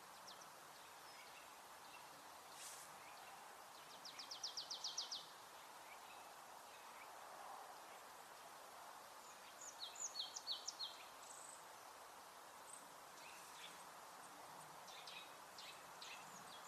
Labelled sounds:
Marsh Tit (Poecile palustris)